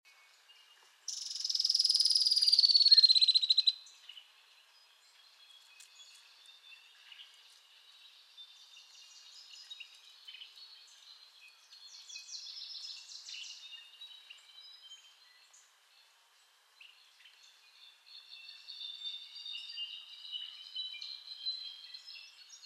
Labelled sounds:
White-striped Woodcreeper (Lepidocolaptes leucogaster)
- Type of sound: song
- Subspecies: umbrosus
- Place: Reserva de la Chara Pinta (Tufted Jay Preserve), Sinaloa, Mexico
- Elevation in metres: 2100
- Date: 2019-04-21 09:43
- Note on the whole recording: interval altered at 0:43